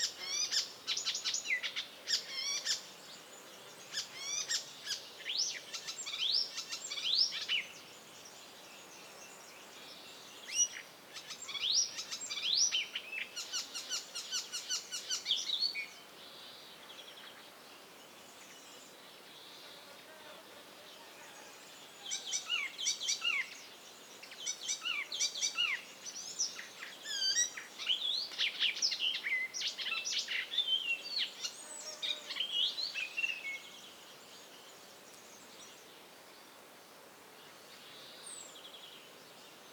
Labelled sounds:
Icterine Warbler (Hippolais icterina)
- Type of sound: song